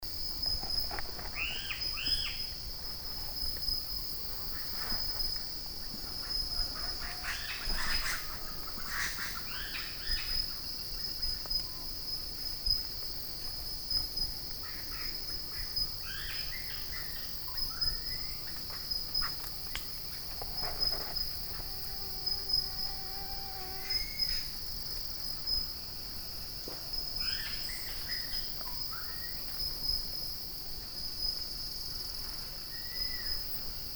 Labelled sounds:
Banggai Crow (Corvus unicolor)
- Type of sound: call, song
- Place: Kokolomboi site 1 above village, Indonesia
- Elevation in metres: 680
- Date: 2011-06-28 06:30
- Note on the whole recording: The 'song' I am referring to has the long upward inflecting ending. Same group as in XC95692